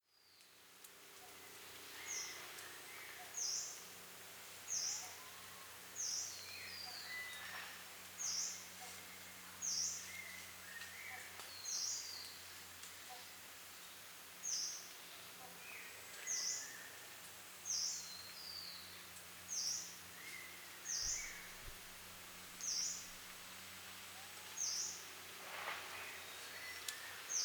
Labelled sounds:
Yellow-browed Warbler (Phylloscopus inornatus)
- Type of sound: call
- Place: Khlong Suan, Khlong Saeng Wildlife Sanctuary, Suratthani Province, Thailand
- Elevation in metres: 110
- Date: 2016-02-09 07:00